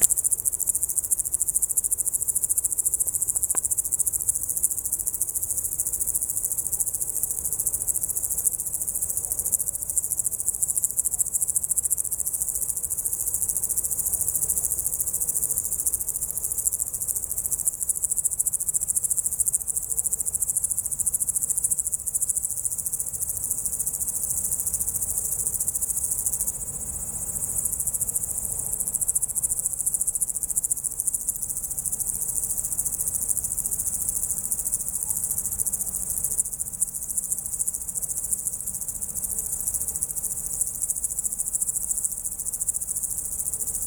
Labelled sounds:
Upland Green Bush-cricket (Tettigonia cantans)
- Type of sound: calling song
- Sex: male
- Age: adult
- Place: Cheboksary, Gorod Cheboksary, Chuvashia, Russian Federation
- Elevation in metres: 140
- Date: 2023-08-15 20:30